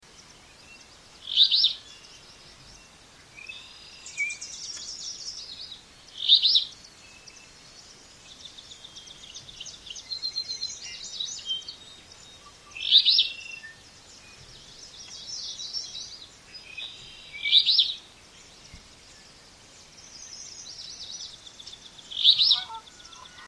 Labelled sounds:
Alder Flycatcher (Empidonax alnorum)
- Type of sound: song
- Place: Moose Lake Alberta, Canada
- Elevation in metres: 550
- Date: 2014-06-08 04:30